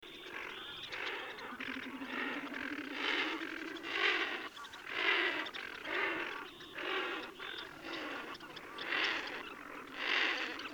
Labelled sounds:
Eurasian Wigeon (Mareca penelope)
- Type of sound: call
- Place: Mývatn, Iceland
- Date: 2011-05-31 06:40
- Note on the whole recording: Call from female in flight